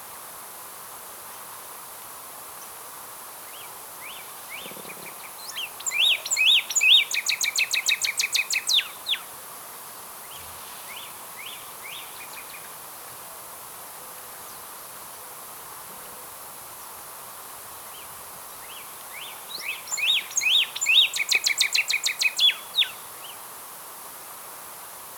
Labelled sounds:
Northern Cardinal (Cardinalis cardinalis)
- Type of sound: song